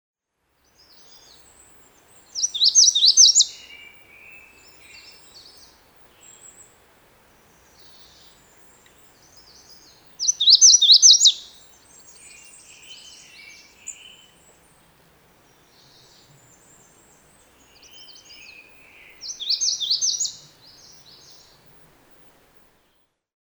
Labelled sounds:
Magnolia Warbler (Setophaga magnolia)
- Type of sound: song
- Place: Day Creek Campground, Pocohantas Co., West Virginia, United States
- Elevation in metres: 1011
- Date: 2010-05-04 9:00